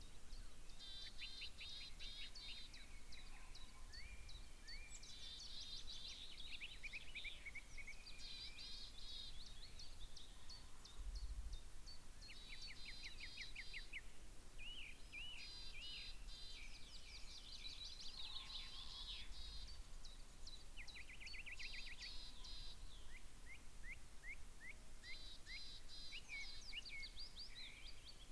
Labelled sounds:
Willow Tit (Poecile montanus)
- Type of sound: call
- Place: Great Britain (near West Ayton), North Yorkshire, England, United Kingdom
- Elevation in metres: 70
- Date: 2021-04-30 06:30